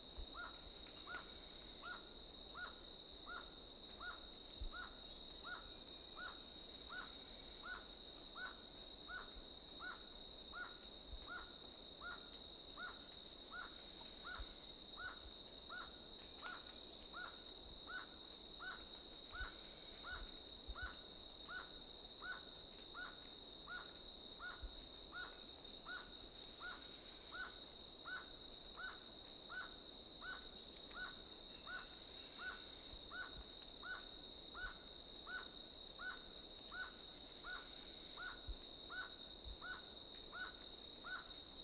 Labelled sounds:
Crimson-rumped Toucanet (Aulacorhynchus haematopygus)
- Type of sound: song